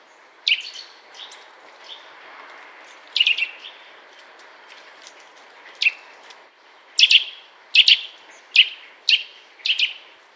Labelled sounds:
Eurasian Nuthatch (Sitta europaea)
- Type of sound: call, classical calls
- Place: Valleraugue, Gard, Occitanie, France
- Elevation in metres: 1100
- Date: 2017-07-15 17:00